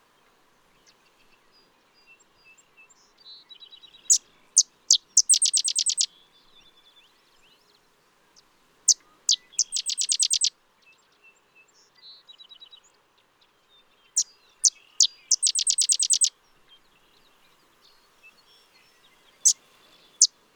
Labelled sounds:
Sedge Wren (Cistothorus stellaris)